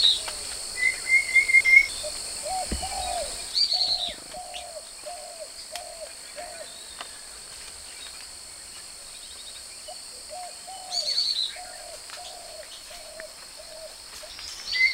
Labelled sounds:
Buff-chested Babbler (Cyanoderma ambiguum)